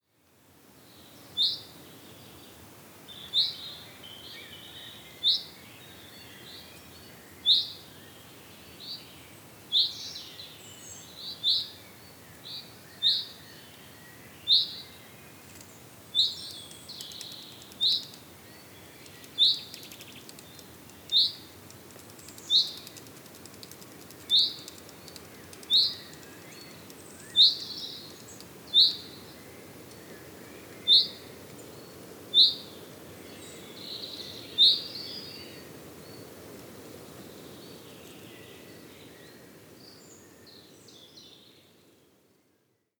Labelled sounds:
Common Chaffinch (Fringilla coelebs)
- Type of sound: call
- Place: Naturpark Stromberg-Heuchelberg, Baden-Württemberg, Germany
- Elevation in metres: 400
- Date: 2020-04-14 16:57
- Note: Unattended recording from frequently used forest track in mixed forest. High-pass filter 75 Hz 48 dB, 400 Hz 6 dB, Volume +10 dB. Extract of XC606123. Equipment: Sony PCM-D100. Not exact location